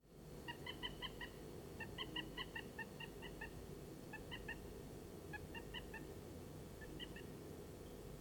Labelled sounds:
Common Moorhen (Gallinula chloropus)
- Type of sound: nocturnal flight call
- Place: Plouhinec, Morbihan, Bretagne, France
- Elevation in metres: 20
- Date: 2020-02-04 02:30
- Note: Night flight call / stereo parabolic microphone (4*EM172) / Olympus LS11